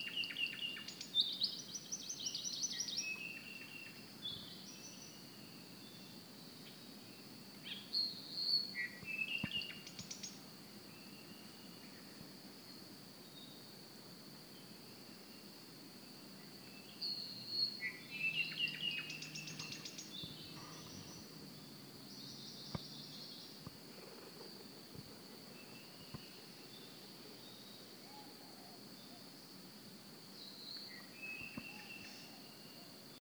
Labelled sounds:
Apapane (Himatione sanguinea)
- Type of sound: song